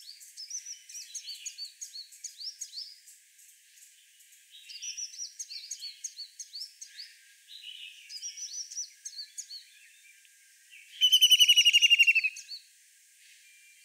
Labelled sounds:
White-throated Kingfisher (Halcyon smyrnensis)